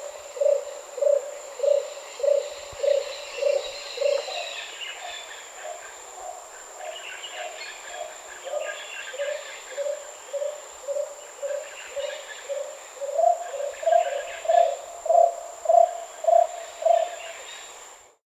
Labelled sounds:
Scarlet-crowned Barbet (Capito aurovirens)